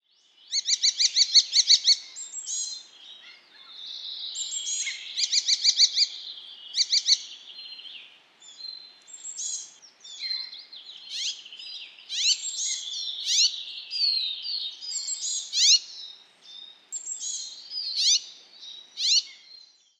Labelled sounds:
Icterine Warbler (Hippolais icterina)
- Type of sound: song
- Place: Bådahällan, Umeå Municipality, Västerbotten County, Sweden
- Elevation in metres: 0
- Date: 2023-05-25 07:00
- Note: SNR 44dB (ISO/ITU)